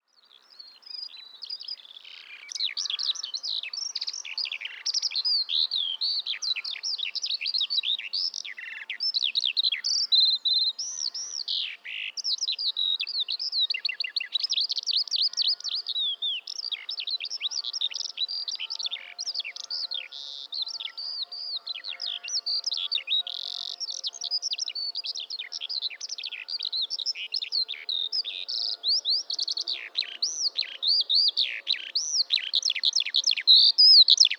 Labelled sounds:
Eurasian Skylark (Alauda arvensis)
- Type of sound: song
- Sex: male
- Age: adult
- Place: Tournan en Brie, Seine-et-Marne, Île-de-France, France
- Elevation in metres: 110
- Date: 2023-06-25 10:00